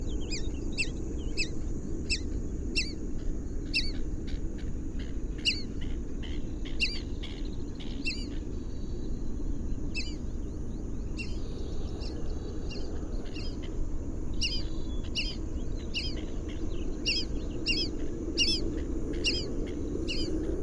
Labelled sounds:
Black-bellied Whistling Duck (Dendrocygna autumnalis)
- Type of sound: flight call
- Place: Minatitlan, refineria de SAnta Alejandrina, Veracruz, Mexico
- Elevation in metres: 40
- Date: 2015-07-17 08:00